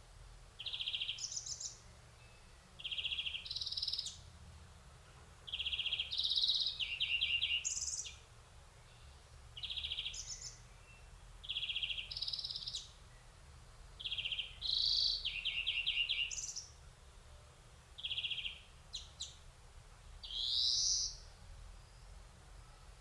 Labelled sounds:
European Greenfinch (Chloris chloris)
- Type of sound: song